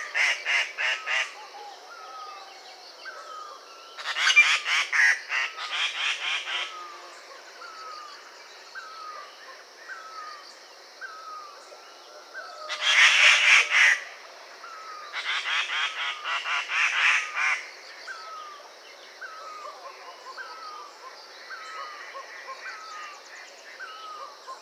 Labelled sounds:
Grey Treepie (Dendrocitta formosae)
- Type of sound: call